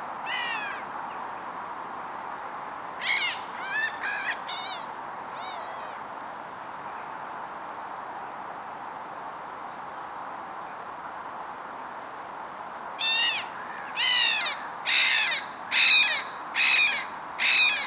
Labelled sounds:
Black-headed Gull (Chroicocephalus ridibundus)